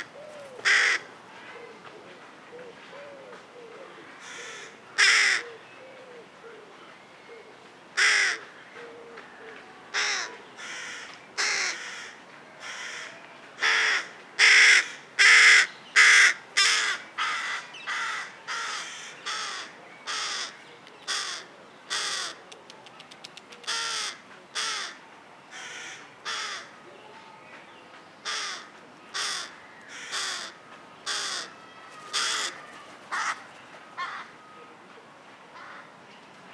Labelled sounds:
Carrion Crow (Corvus corone)
- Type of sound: begging call